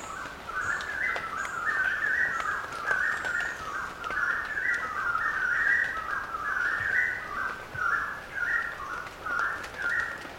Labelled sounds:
Chestnut Wood Quail (Odontophorus hyperythrus)
- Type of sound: song